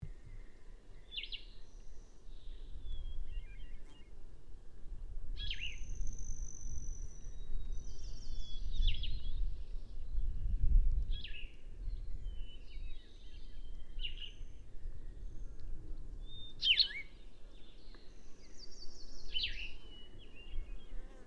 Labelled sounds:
Plumbeous Vireo (Vireo plumbeus)
- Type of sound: song
- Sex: male
- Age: adult
- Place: Upper Maverick Canyon, Pequop Range, Elko County, Nevada, United States
- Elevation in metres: 2270
- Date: 2022-06-03 08:30
- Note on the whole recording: Bird singing in dense Pinyon Pine approximately 5 m from me. Ephemeral drainage with Pinyon Pine, Utah Juniper, Mountain Mahogany, and Chokecherry